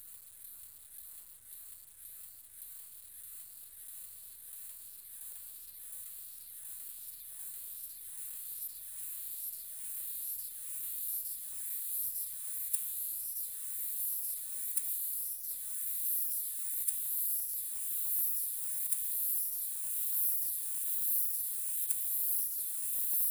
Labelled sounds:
Stripe-winged Grasshopper (Stenobothrus lineatus)
- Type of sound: courtship song